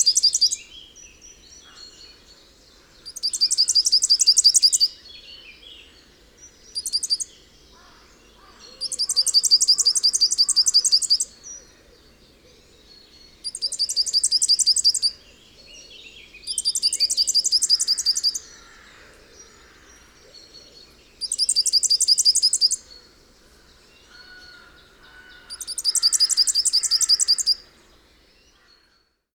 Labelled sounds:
Coal Tit (Periparus ater)
- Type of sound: song